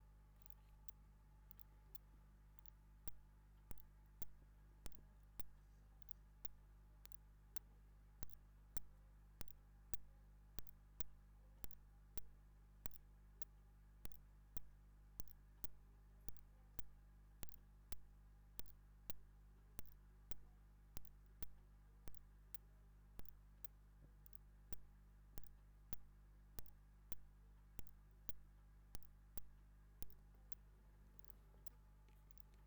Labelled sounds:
Brunner's Plump Bush-cricket (Isophya brunneri)
- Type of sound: calling song
- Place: Crimea, Chetyrdag, Ukraine
- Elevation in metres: 1250
- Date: 2010-07-26 23:30